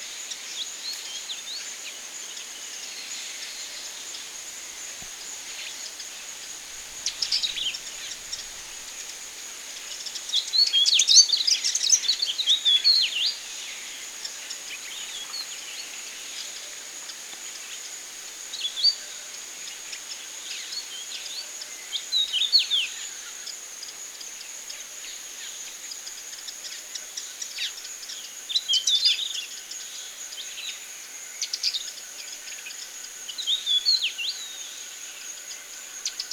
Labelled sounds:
Livingstone's Flycatcher (Erythrocercus livingstonei)
- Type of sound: song